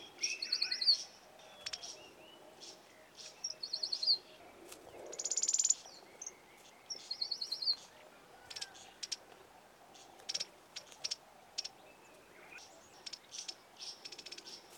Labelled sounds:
African Firefinch (Lagonosticta rubricata)
- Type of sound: call
- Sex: male
- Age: adult
- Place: Makana Local Municipality (near Glen Ambrose), Western District, Eastern Cape, South Africa
- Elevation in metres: 420
- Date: 2021-03-28 08:00
- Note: A male and female calling from thick bush near long seeding grass on the roadside in the early morning in late summer